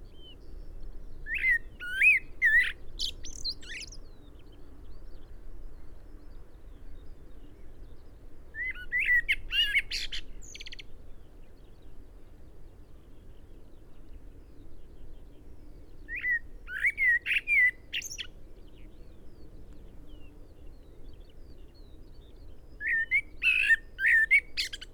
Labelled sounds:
Common Blackbird (Turdus merula)
- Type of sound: song